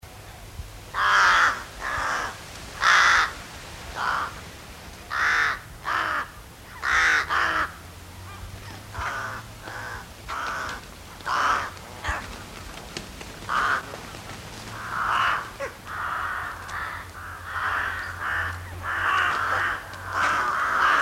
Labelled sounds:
Rook (Corvus frugilegus)
- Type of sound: call
- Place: Gundsømagle Sø, Denmark
- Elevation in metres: 10
- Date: 2008-04-27 04:45
- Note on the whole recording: Ref. tape B 329-373